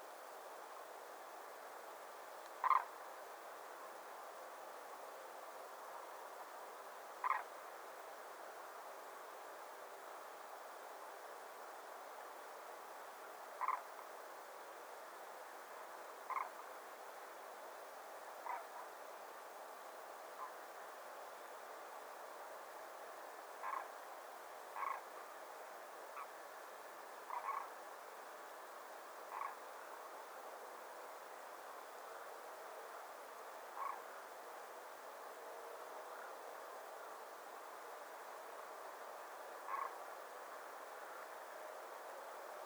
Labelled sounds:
Demoiselle Crane (Grus virgo)
- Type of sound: nocturnal flight call